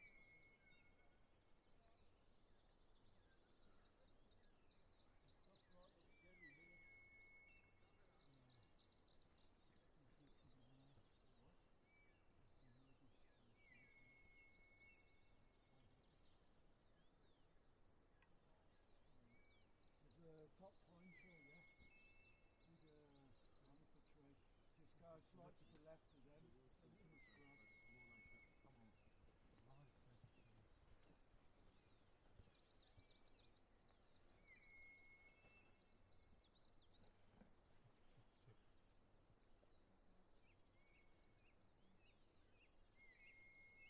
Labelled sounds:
Chinese Monal (Lophophorus lhuysii)
- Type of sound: song